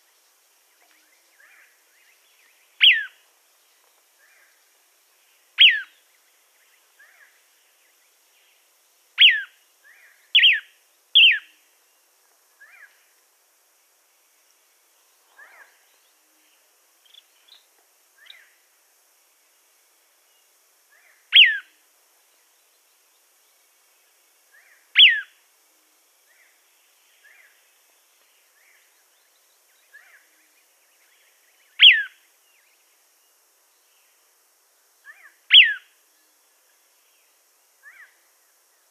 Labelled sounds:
Yungas Manakin (Chiroxiphia boliviana)
- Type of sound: call